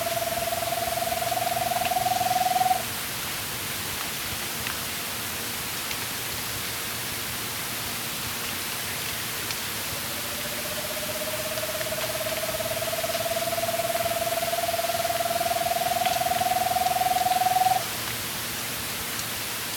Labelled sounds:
Giant Antpitta (Grallaria gigantea)
- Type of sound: song